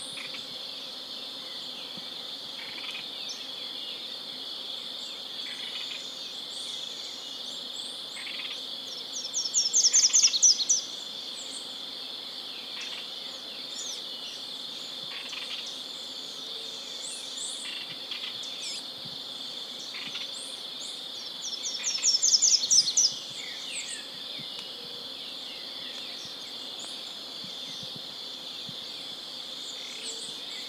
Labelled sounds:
Slate-throated Whitestart (Myioborus miniatus)
- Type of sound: song